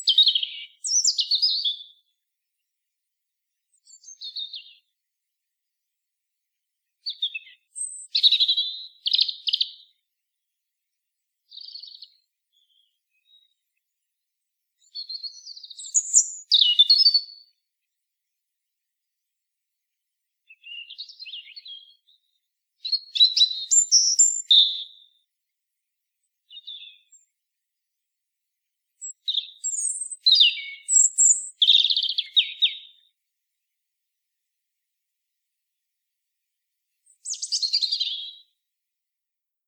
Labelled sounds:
European Robin (Erithacus rubecula)
- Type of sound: song